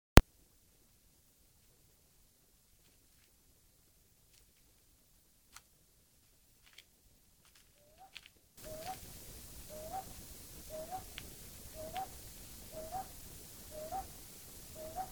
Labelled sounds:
Brown Hawk-Owl (Ninox scutulata)
- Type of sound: call
- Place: Nachikutti R.F., Chitheri hills, Dharmapuri, Tamil Nadu, India
- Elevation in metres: 953
- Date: 2014-02-07 21:00
- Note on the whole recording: The call was recorded in forest guest house campus in Chitheri. The campus has planted Eucalyptus and Sandalwood trees. The recording was edited to filter out other sounds and to reduce the recording time